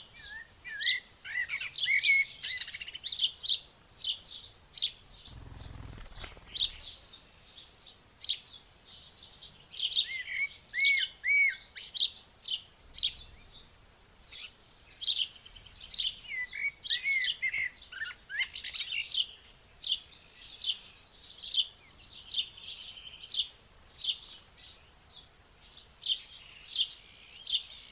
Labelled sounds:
House Sparrow (Passer domesticus)